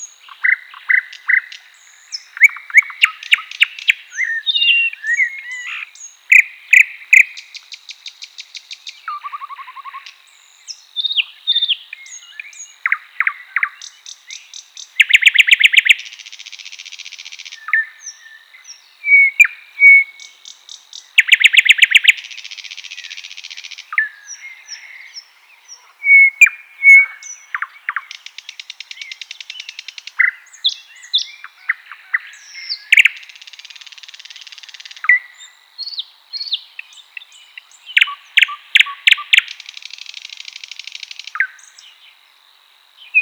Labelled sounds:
Thrush Nightingale (Luscinia luscinia)
- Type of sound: song